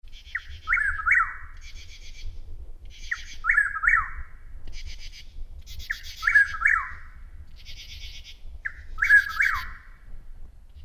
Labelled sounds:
Chuck-will's-widow (Antrostomus carolinensis)
- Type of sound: song
- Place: Foothills Parkway, Walland, Tennessee, United States
- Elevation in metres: 1000
- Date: 2011-06-29
- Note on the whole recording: singing from forest just before dusk